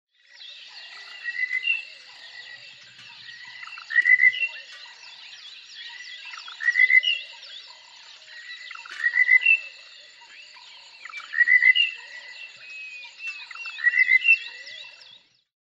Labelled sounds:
Monotonous Lark (Mirafra passerina)
- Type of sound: song
- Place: Punda Maria area, Kruger National Park, Limpopo, South Africa
- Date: 2013-02-08 06:00